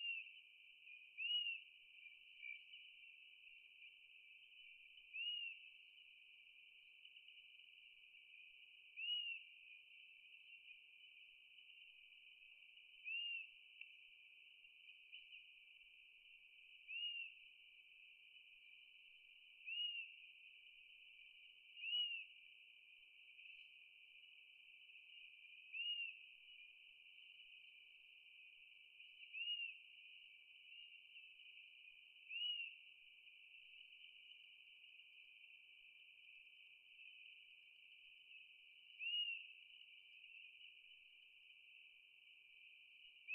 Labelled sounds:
Chilean Elaenia (Elaenia chilensis)
- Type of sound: call